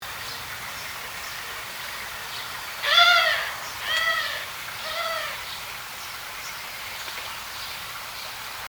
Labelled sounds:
Eurasian Collared Dove (Streptopelia decaocto)
- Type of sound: call, flight call
- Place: Nevada (near Sparks), Washoe County, Nevada, United States
- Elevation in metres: 1400
- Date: 2018-05-17 07:00
- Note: Flying past about 20ft away in suburban neighborhood